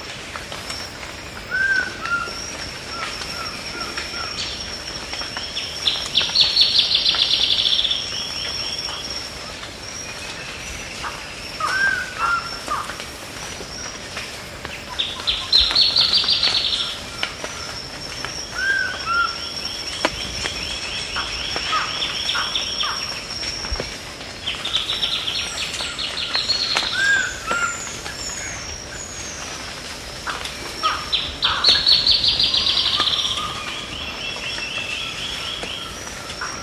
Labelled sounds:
Manu Antbird (Cercomacra manu)
- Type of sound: song